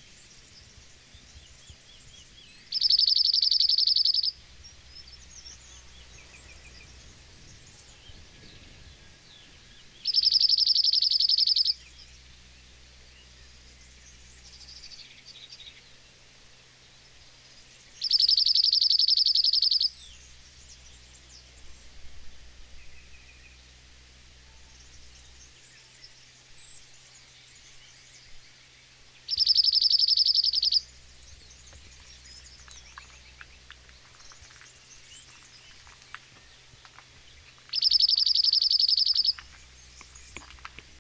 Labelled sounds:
Cirl Bunting (Emberiza cirlus)
- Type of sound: Song